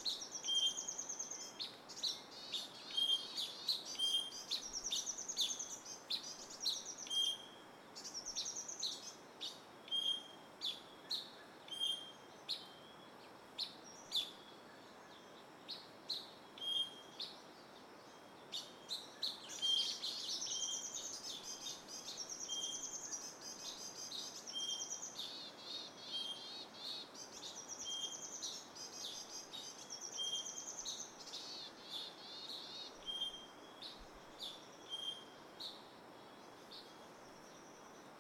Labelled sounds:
Black Bulbul (Hypsipetes leucocephalus)
- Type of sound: song